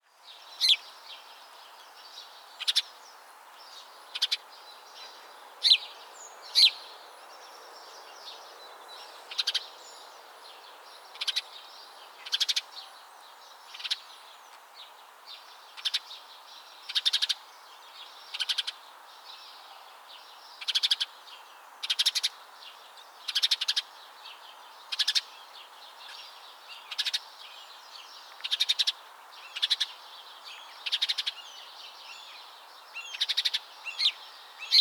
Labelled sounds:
House Sparrow (Passer domesticus)
- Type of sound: call
- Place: Puotila, Helsinki, Uusimaa, Finland
- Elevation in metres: 10
- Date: 2022-04-07 06:30